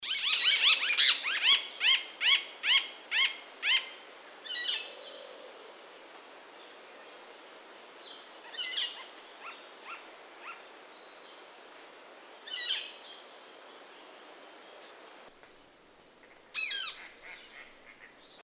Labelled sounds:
Moustached Treeswift (Hemiprocne mystacea)
- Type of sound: call
- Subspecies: woodfordiana
- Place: Kolombangara, Hambere-Camp Prof route 150-300m, New Georgia Group, Western Province, Solomon Islands
- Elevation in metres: 150
- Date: 2015-09-05 06:53